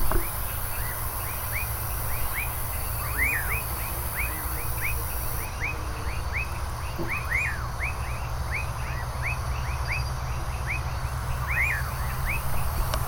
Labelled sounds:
Pauraque (Nyctidromus albicollis)
- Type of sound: song
- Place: Villavicencio, Meta, Colombia
- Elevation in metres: 440
- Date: 2016-10-12 20:30
- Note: One male seen and heard into a palm oil plantation. Recording distance was 10 meters